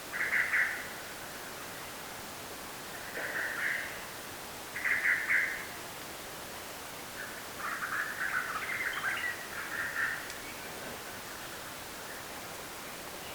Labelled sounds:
Little Greenbul (Eurillas virens)
- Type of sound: song